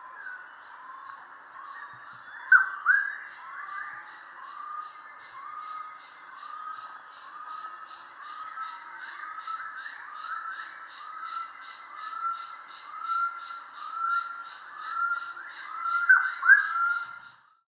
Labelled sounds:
Rusty-naped Pitta (Hydrornis oatesi)
- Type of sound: song